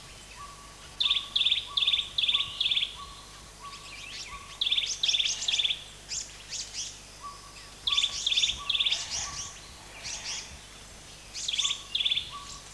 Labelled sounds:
Dark-necked Tailorbird (Orthotomus atrogularis)
- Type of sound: song
- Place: Upper Plantation Trail, Khao Nor Chu Chi, Thailand
- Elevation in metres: 180
- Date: 1988-04-21 07:00
- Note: Tall, old secondary forest along logging road